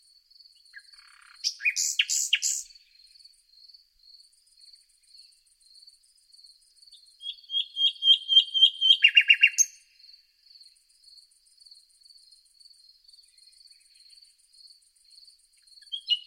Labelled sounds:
Common Nightingale (Luscinia megarhynchos)
- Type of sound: song
- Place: Prieuré de Marcevol, Arboussols, Pyrénées-Orientales, Occitanie, France
- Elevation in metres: 550
- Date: 2017-06-02 00:30